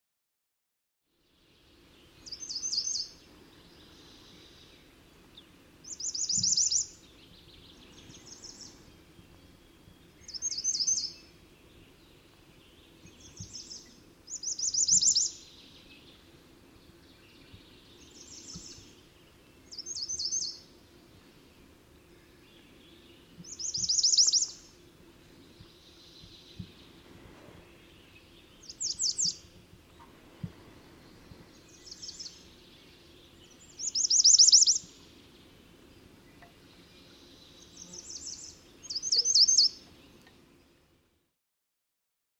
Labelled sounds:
American Redstart (Setophaga ruticilla)
- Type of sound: song
- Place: Fraser-Fort George A (near Prince George), Fraser-Fort George, British Columbia, Canada
- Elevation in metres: 800
- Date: 2018-06-03 11:00
- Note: American Redstart "Couplet Series" song. Bird roadside singing from high in a tree